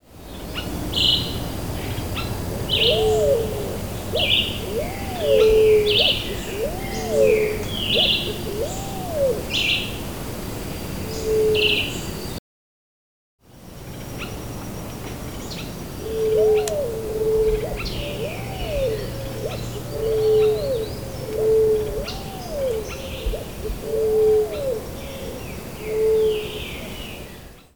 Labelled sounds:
Pale-vented Pigeon (Patagioenas cayennensis)
- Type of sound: song
- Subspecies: sylvestris
- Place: Serra dos Cocais, Valinhos, São Paulo, Brazil
- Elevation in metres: 800
- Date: 2020-09-30 06:00